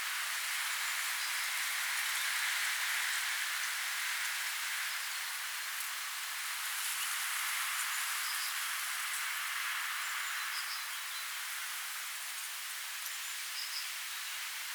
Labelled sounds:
Eurasian Blue Tit (Cyanistes caeruleus)
- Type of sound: song